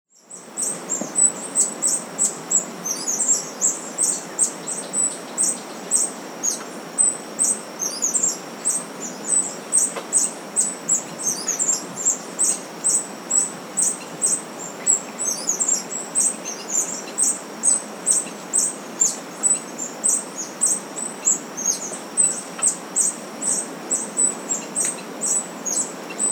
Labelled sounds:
Stripe-throated Hermit (Phaethornis striigularis)
- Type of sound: song
- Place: San Juan Bautista Valle Nacional, San Juan Bautista Valle Nacional, Oaxaca, Mexico
- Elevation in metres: 240
- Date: 2017-12-20 12:00
- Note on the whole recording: Natural song from unseen individual near ground in dense scrub patch downslope from road